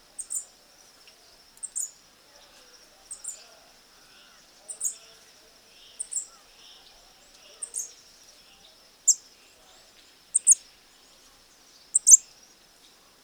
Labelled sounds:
Heuglin's White-eye (Zosterops poliogastrus)
- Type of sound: call